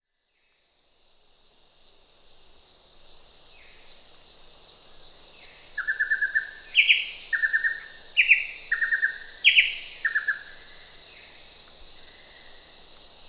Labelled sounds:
Greater Racket-tailed Drongo (Dicrurus paradiseus)
- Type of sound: song
- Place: Danum Valley, Sabah, Borneo, Malaysia
- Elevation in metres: 300